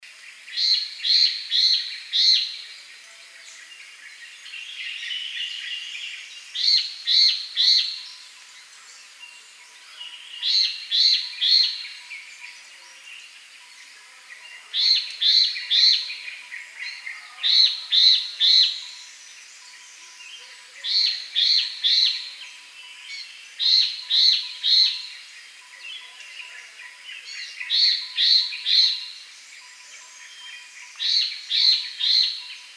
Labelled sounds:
Black-collared Apalis (Oreolais pulcher)
- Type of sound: call
- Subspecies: pulcher
- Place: Rondo Retreat garden and nearby trail system, Kakamega Forest, Kakamega County, Kenya
- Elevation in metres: 1600
- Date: 2018-11-22 15:42